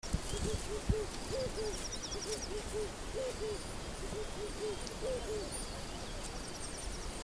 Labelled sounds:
Red-eyed Dove (Streptopelia semitorquata)
- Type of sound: song
- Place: Caia, Sofala, Mozambique
- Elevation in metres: 30
- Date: 2012-04-25
- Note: In villages and cultivated area